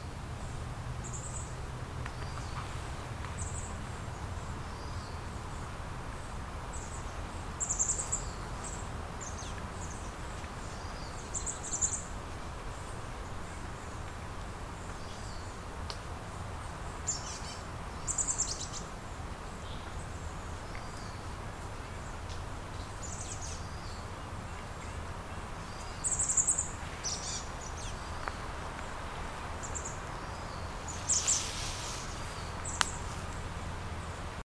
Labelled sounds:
Chestnut-backed Chickadee (Poecile rufescens)
- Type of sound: call